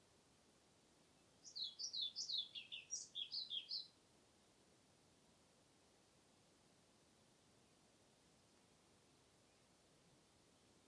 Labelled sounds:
European Pied Flycatcher (Ficedula hypoleuca)
- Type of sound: song